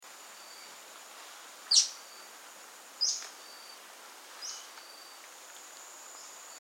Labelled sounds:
Green Hermit (Phaethornis guy)
- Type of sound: call
- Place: Kakintú, Chiriqui, Panama
- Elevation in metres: 1100
- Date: 2012-08-21 09:00